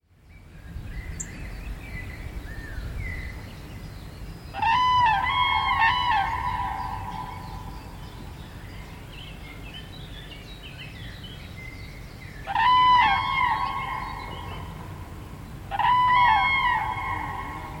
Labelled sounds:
Common Crane (Grus grus)
- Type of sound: song
- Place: Berlin, Berlin, Germany
- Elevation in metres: 70
- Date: 2014-05-01 00:00